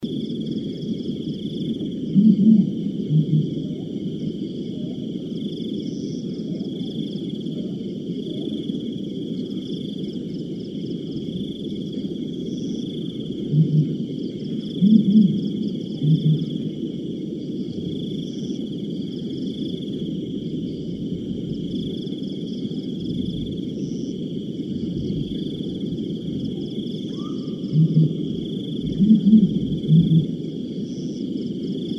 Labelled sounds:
Brown Fish Owl (Ketupa zeylonensis)
- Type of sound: call
- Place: Huey-kha-kaeng, Thailand
- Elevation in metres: 110
- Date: 2006-08-12 02:00